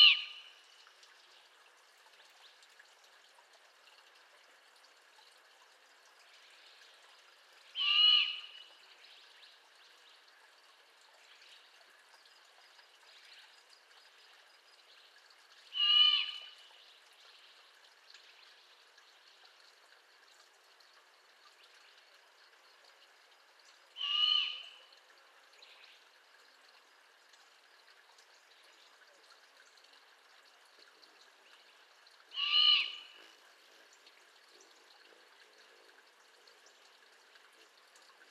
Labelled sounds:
Great Horned Owl (Bubo virginianus)
- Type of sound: begging call